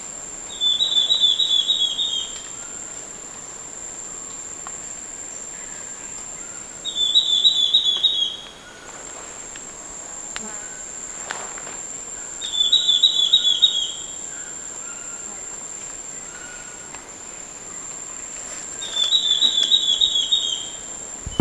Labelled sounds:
Ferruginous-backed Antbird (Myrmoderus ferrugineus)
- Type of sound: song
- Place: Iwokrama River Lodge, Guyana
- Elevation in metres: 70
- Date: 2016-01-25 07:00